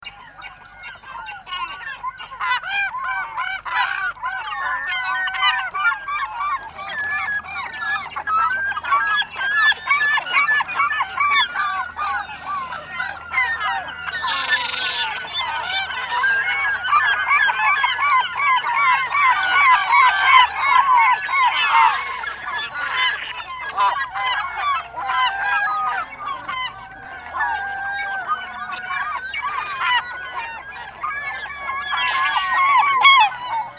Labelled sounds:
Glaucous Gull (Larus hyperboreus)
- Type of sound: call
- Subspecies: barrovianus
- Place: Nome City Dump, Nome Census Area, Alaska, United States
- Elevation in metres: 50
- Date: 2013-05-22 11:00
- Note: natural vocalizations; a loud cacophony from several hundred birds in the city dump. The vast majority of them were adult birds, and there were also a few Vega Gulls and Slaty-backed Gulls, but if they are vocalizing in this cut it is completely overwhelmed by Glaucous Gull